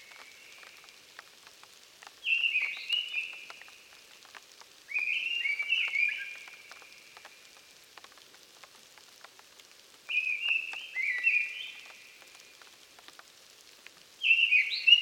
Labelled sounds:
Mistle Thrush (Turdus viscivorus)
- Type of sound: song